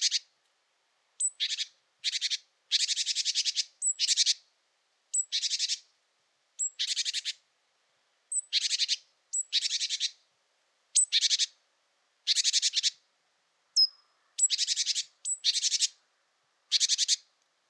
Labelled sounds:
Great Tit (Parus major)
- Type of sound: alarm call